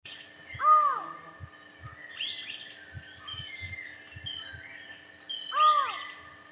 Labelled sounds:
Collared Forest Falcon (Micrastur semitorquatus)
- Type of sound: song
- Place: Rio Preto, Itanhaém, São Paulo, Brazil
- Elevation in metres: 20
- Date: 2016-12-19 06:00